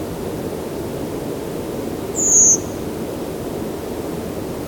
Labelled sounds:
Redwing (Turdus iliacus)
- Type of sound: call, flight call, nocturnal flight call
- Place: Filey, North Yorkshire, England, United Kingdom
- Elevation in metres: 50
- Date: 2024-03-12 03:20